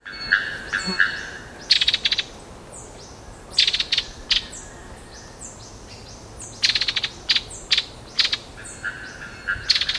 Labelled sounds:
Bearded Bellbird (Procnias averano)
- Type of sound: call, song
- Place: La Escalera, Bolívar, Venezuela
- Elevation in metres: 1400
- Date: 2008-12-10 00:00